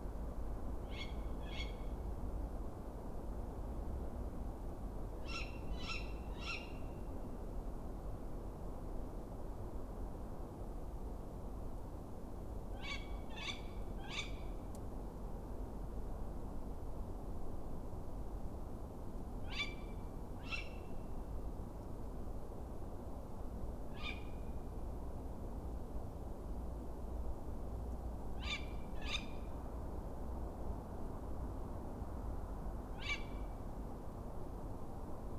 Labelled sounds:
Tawny Owl (Strix aluco)
- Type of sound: call